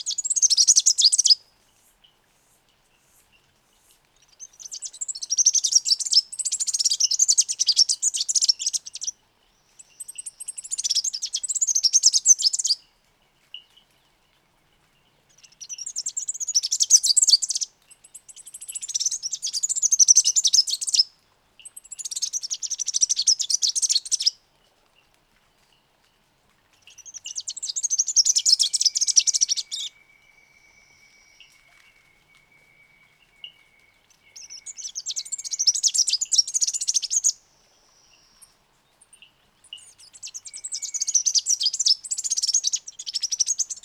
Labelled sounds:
Citrine Warbler (Myiothlypis luteoviridis)
- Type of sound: song